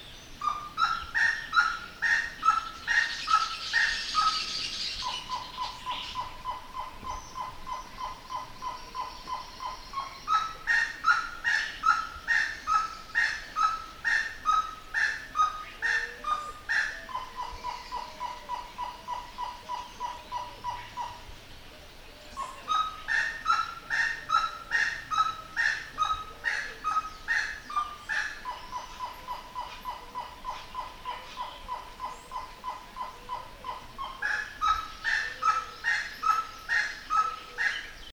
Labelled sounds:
Grey-cowled Wood Rail (Aramides cajaneus)
- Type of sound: song